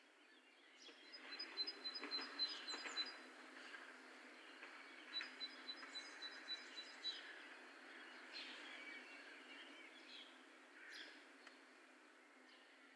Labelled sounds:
Great Tit (Parus major)
- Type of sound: song